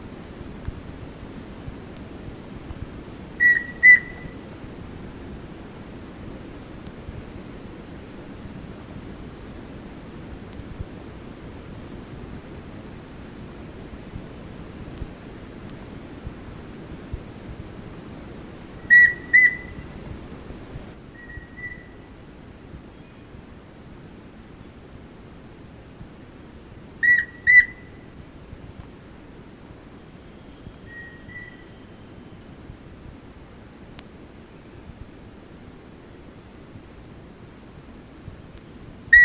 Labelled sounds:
Rufous-breasted Antthrush (Formicarius rufipectus)
- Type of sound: song